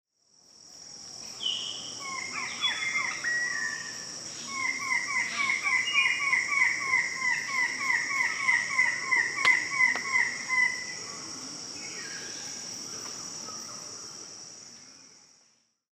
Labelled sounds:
King Bird-of-paradise (Cicinnurus regius)
- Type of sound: call
- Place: near Malagufuk, Klasow Valley, Sorong, Papua Barat, Indonesia
- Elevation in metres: 100
- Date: 2019-08-19 16:00